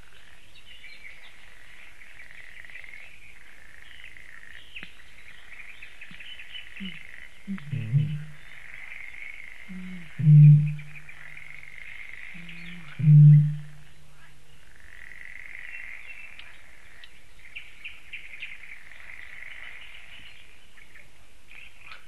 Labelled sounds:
Eurasian Bittern (Botaurus stellaris)
- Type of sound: song